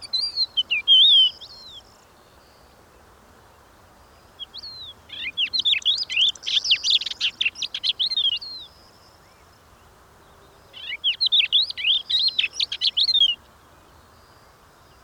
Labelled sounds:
Thekla's Lark (Galerida theklae)
- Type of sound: song